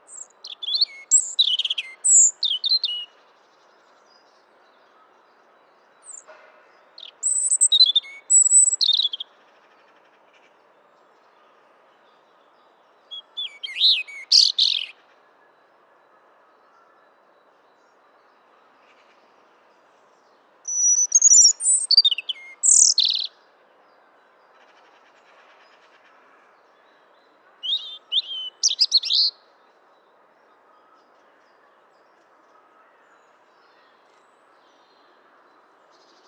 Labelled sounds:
European Robin (Erithacus rubecula)
- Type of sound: song